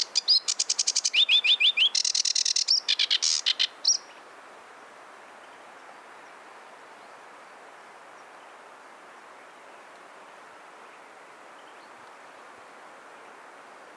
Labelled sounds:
Sedge Warbler (Acrocephalus schoenobaenus)
- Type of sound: song